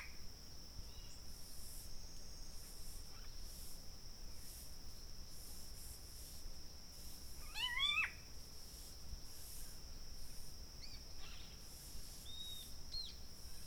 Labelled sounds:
Spectacled Thrush (Turdus nudigenis)
- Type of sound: call